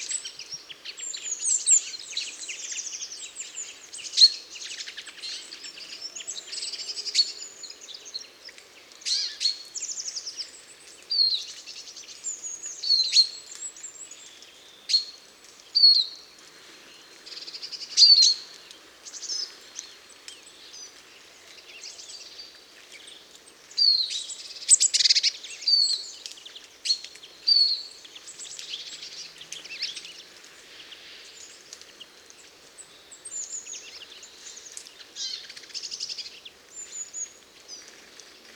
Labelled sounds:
Brambling (Fringilla montifringilla)